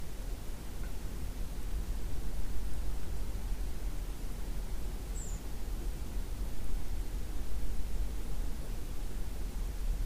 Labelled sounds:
Redwing (Turdus iliacus)
- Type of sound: nocturnal flight call
- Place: Nieuwvliet, Sluis, Zeeland, Netherlands
- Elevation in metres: 0
- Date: 2021-10-29 04:30